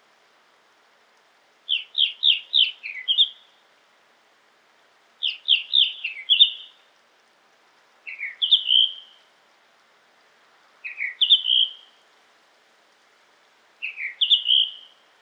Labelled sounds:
Tropical Mockingbird (Mimus gilvus)
- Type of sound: song